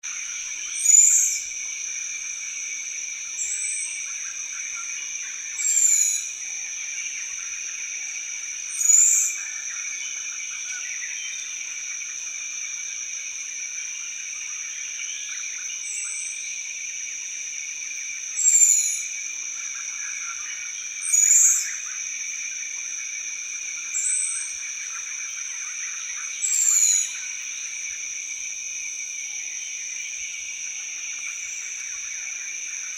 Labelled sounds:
White-browed Forest Flycatcher (Fraseria cinerascens)
- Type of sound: song
- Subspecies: ruthae
- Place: Rengo Camp, Korup National Park, Cameroon
- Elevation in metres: 100
- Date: 2012-03-30
- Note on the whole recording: very high pitched song, filtered for bug noise, response to playback of XC99783, came in quite close and flyng past me into foliage overhanging the creek